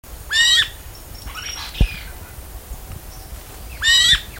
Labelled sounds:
Campina Thrush (Turdus arthuri)
- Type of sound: call
- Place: Tafelberg, Suriname